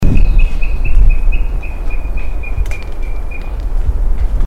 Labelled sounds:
Tyrannine Woodcreeper (Dendrocincla tyrannina)
- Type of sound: song
- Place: Municipio El Calvario (Meta), Colombia
- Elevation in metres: 2100
- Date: 2012-03-03 09:22